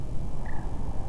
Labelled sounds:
Common Moorhen (Gallinula chloropus)
- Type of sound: nocturnal flight call
- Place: Arrondissement des Sables-d'Olonne (near Challans), Vendée, Pays de la Loire, France
- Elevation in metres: 50
- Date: 2022-03-26 23:18
- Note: Hello, Don't recognize this one...help needed... Thanks Hervé